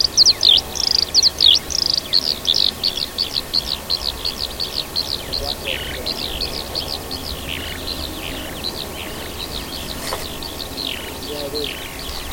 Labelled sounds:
Oriental Skylark (Alauda gulgula)
- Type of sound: song